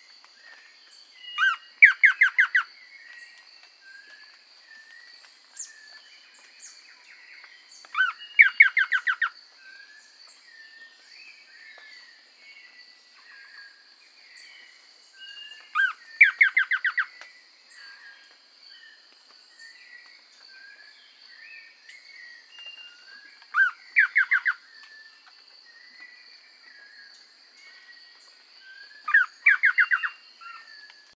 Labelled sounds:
Blackish Antbird (Cercomacroides nigrescens)
- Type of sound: song